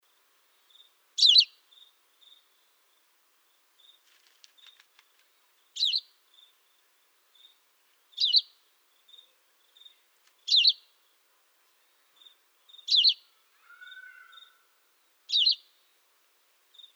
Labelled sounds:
Painted Whitestart (Myioborus pictus)
- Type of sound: vesper calling
- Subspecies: pictus
- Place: Rucker Canyon, Chiricahua Mountains, United States
- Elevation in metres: 1800
- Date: 2016-05-28 18:48